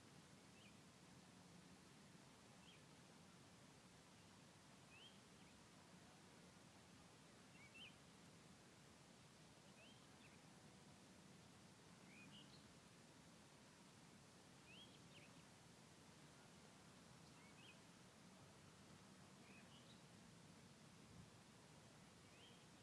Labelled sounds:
Cape Robin-Chat (Cossypha caffra)
- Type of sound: song
- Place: Stellenbosch, Cape Winelands, Western Cape, South Africa
- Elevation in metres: 130
- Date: 2016-01-11 09:00